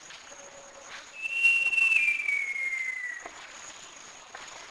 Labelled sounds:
Great Jacamar (Jacamerops aureus)
- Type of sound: song
- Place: Rio Grande forest reserve, Bolívar, Venezuela
- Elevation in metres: 160
- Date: 2009-11-08 08:30